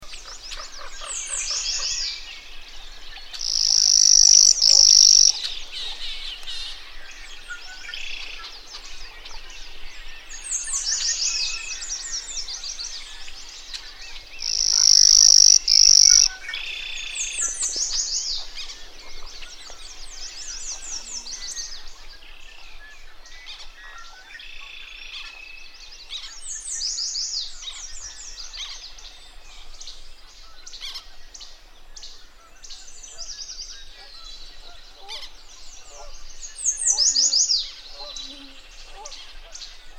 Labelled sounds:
Clay-colored Sparrow (Spizella pallida)
- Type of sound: song
- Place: 3 km south of Fishing Lake, SK, Canada
- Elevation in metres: 3
- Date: 2013-05-28 06:02